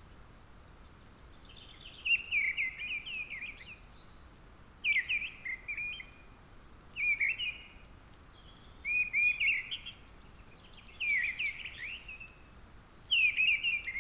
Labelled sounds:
Mistle Thrush (Turdus viscivorus)
- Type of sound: song